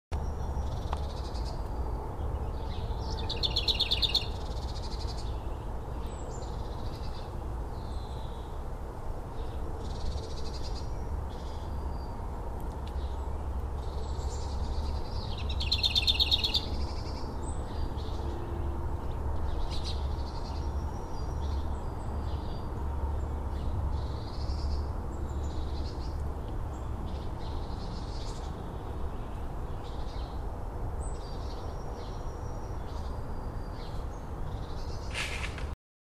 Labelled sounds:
Lesser Whitethroat (Curruca curruca)
- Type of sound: song
- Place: Dahme-Spreewald (near Heidesee), Brandenburg, Germany
- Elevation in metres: 30
- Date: 2013-06-27 05:20